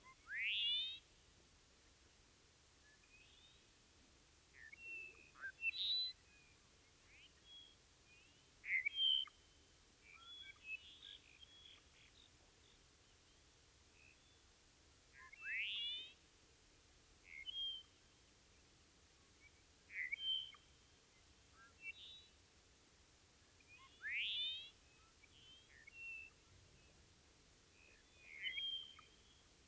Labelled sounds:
Dupont's Lark (Chersophilus duponti)
- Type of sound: song